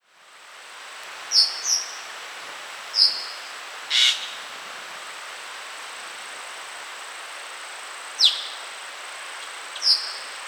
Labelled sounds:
Hair-crested Drongo (Dicrurus hottentottus)
- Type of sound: song
- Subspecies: leucops
- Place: Sulawesi: Tangkoko lowlands, Indonesia
- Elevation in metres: 20
- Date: 2023-07-24 17:46